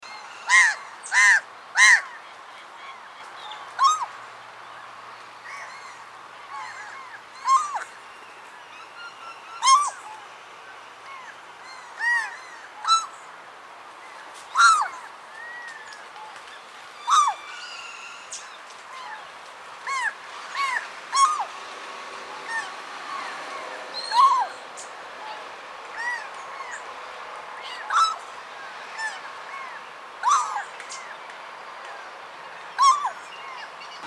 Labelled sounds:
Sinaloa Crow (Corvus sinaloae)
- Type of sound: call
- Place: Bahía Matanchén, San Blas, Nayarit, Mexico
- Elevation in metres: 0
- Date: 2015-04-09 13:34